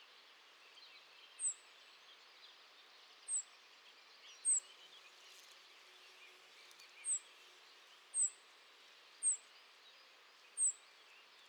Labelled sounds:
Rock Bunting (Emberiza cia)
- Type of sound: call